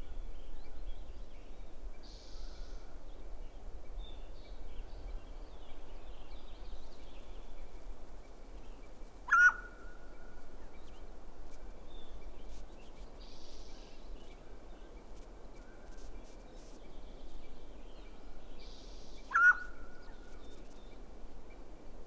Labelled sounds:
Mountain Quail (Oreortyx pictus)
- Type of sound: call